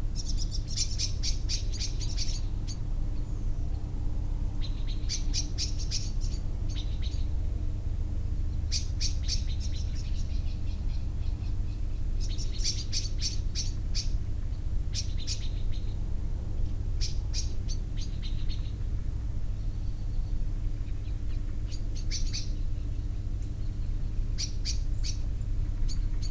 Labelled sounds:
Common Blackbird (Turdus merula)